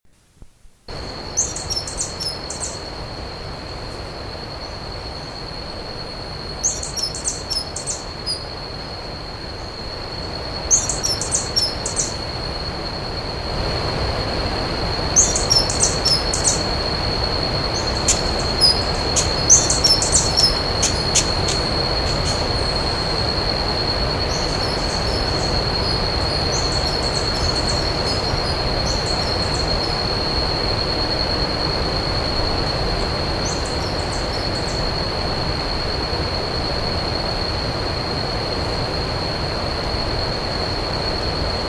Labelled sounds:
Golden-tailed Sapphire (Chrysuronia oenone)